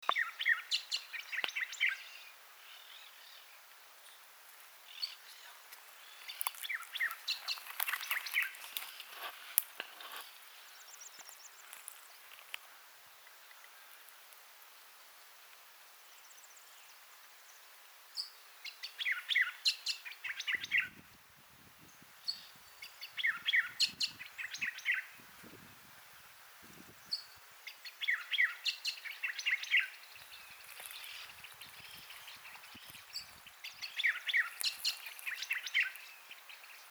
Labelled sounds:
Patagonian Mockingbird (Mimus patagonicus)
- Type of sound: call
- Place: Anta, Salta, Argentina
- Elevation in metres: 360
- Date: 2017-09-18 09:00
- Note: Arid thorny habitat in an area of a private cattle range that has not be cleared